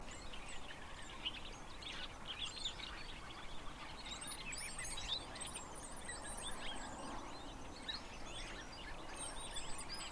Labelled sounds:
Wattled Starling (Creatophora cinerea)
- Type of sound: song
- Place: West Coast National Park, Western Cape, South Africa
- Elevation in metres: 0
- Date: 2014-08-30 12:30